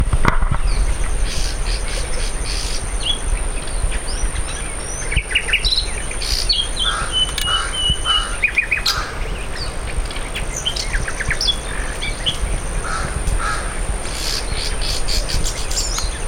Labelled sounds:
Common Nightingale (Luscinia megarhynchos)
- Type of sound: song
- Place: Kyebi, East Akim, Eastern Region, Ghana
- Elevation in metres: 340
- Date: 2019-02-03 09:30
- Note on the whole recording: No filtering or processing. Bird was low in thick bushy area bushy, with several other birds within the vicinity